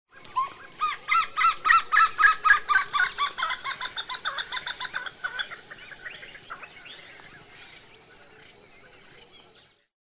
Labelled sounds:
Western Plantain-eater (Crinifer piscator)
- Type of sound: call
- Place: Marakissa, Kombo Central, West Coast Region, Gambia
- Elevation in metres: 20
- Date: 2018-06-28 07:00